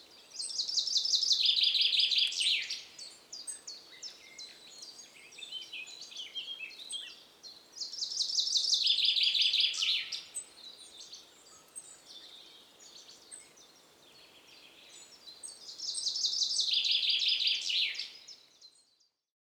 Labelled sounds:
Common Chaffinch (Fringilla coelebs)
- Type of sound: song